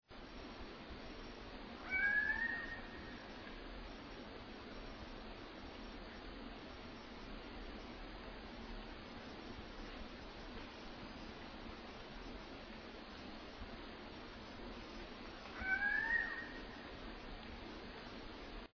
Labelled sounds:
Guianan Cock-of-the-rock (Rupicola rupicola)
- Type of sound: call
- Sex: male
- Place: Piedra de la Virgen, La Escalera, Bolívar, Venezuela
- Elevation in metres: 440
- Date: 2004-02-23 15:30
- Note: Henry Cleve guided me and two botanists to a traditional lek site. It was inactive but I recorded calls of one distant bird